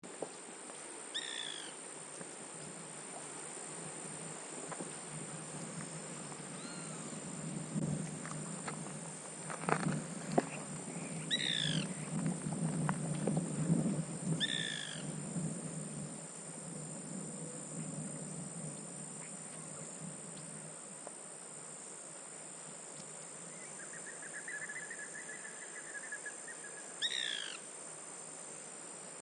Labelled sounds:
White Woodpecker (Melanerpes candidus)
- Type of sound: call
- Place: Pantanal Wildlife Center, MT, Brazil
- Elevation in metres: 110
- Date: 2011-09-01 08:40